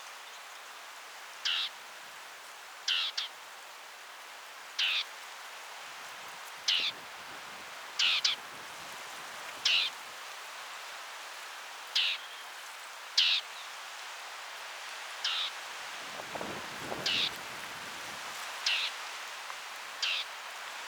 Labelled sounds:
Dartford Warbler (Curruca undata)
- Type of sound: alarm call